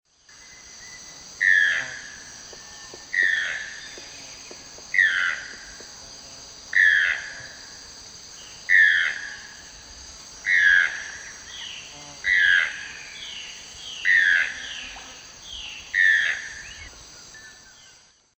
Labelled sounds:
Channel-billed Toucan (Ramphastos vitellinus)
- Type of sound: song
- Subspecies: culminatus
- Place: Sucumbíos: 'La Selva Jungle Lodge', n bank Río Napo, Ecuador
- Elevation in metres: 220